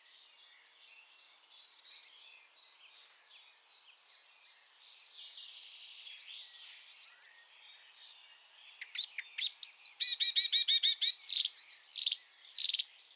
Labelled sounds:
Marsh Warbler (Acrocephalus palustris)
- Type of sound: song